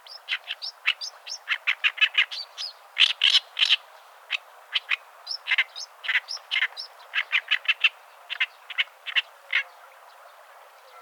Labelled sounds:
Oriental Reed Warbler (Acrocephalus orientalis)
- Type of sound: song